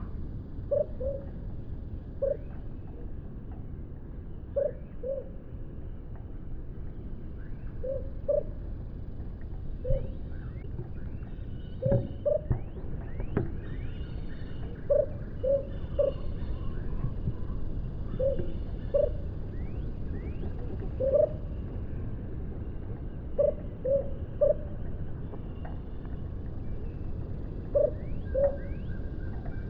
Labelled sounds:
Russet-crowned Motmot (Momotus mexicanus)
- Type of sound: song
- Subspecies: mexicanus
- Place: Mazunte, Santa María Tonameca, Oaxaca, Mexico
- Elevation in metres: 20
- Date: 2022-06-09 06:47